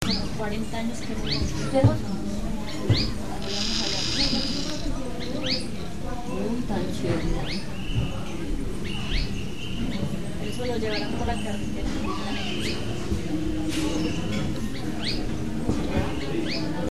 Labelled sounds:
Azara's Spinetail (Synallaxis azarae)
- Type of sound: Song
- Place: Parque Chicaque, Cundinamarca, Colombia
- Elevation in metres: 2200
- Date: 2008-09-14 13:00
- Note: With apologies for backgrond noise